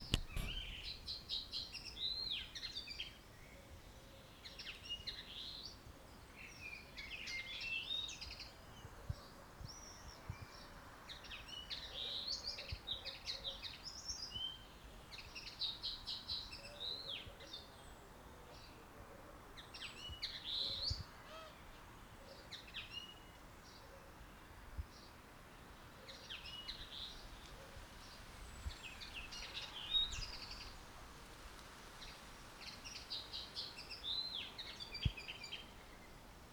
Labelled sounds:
Common Linnet (Linaria cannabina)
- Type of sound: song
- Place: Pontorson, Manche, Normandie, France
- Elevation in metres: 20
- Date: 2020-05-03 16:00